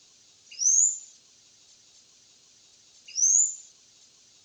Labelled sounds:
Glaucous Tanager (Thraupis glaucocolpa)
- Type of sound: song
- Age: adult
- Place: Santa Ana (near Machuruca), Carirubana, Falcón, Venezuela
- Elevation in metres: 360
- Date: 2022-09-24 08:00